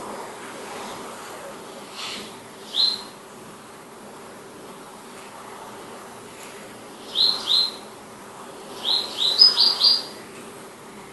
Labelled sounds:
Palestine Sunbird (Cinnyris osea)
- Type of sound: call